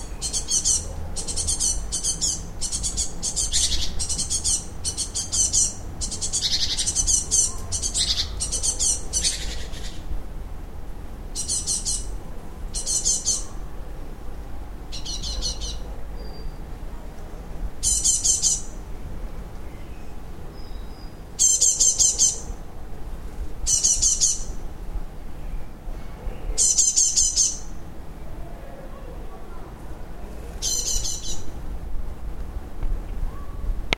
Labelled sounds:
Great Tit (Parus major)
- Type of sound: call (young asking for food + 1 adult)